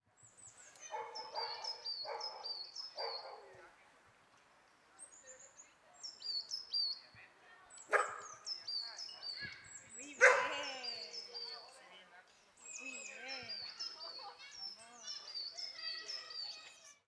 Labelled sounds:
Coal Tit (Periparus ater)
- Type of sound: song
- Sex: male
- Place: Parque forestal el Morlaco (entrada norte) (near Málaga), Málaga, Andalucía, Spain
- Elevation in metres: 80
- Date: 2023-12-10 12:41